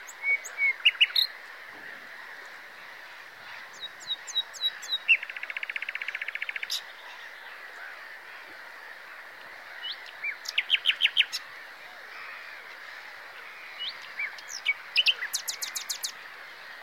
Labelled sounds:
Common Nightingale (Luscinia megarhynchos)
- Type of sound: song